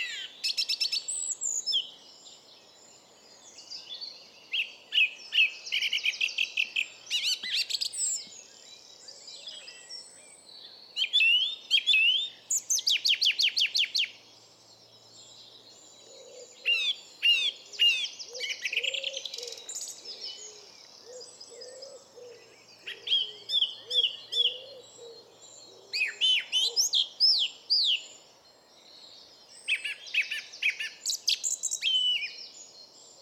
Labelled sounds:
Song Thrush (Turdus philomelos)
- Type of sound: song